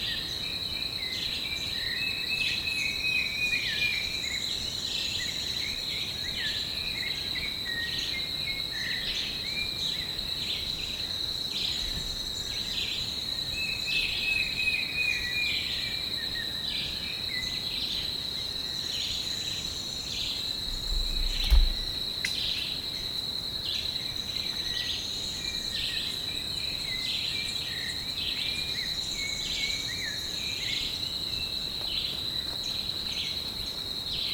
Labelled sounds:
White-shouldered Fire-eye (Pyriglena leucoptera)
- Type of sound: song
- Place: PP Urugua-i, Misiones, Argentina
- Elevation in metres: 320
- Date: 2018-12-02 07:00